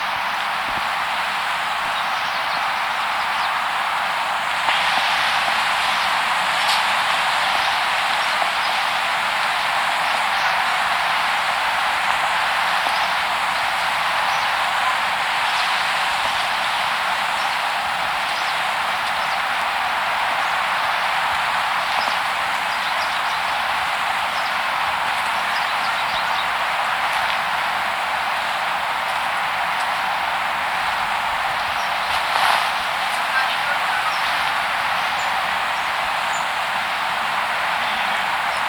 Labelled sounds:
Greenish Warbler (Phylloscopus trochiloides)
- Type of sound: call, subsong
- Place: Katwijk aan Zee, Katwijk, Zuid-Holland, Netherlands
- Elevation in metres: 10
- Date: 1995-09-04
- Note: Low-frequency filtered because of heavy wind noise. Vagrant present near well-known migration watchpoint. Same bird as XC620217